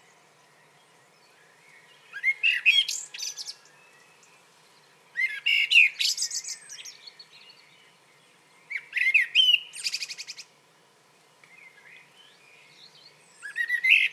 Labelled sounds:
Common Blackbird (Turdus merula)
- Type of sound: song